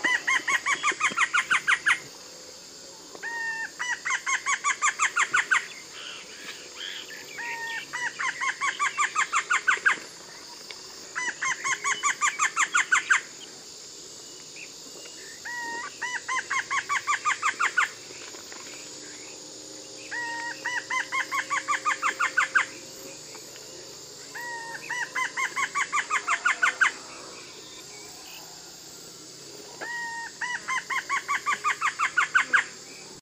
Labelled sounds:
Biak Paradise Kingfisher (Tanysiptera riedelii)
- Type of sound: call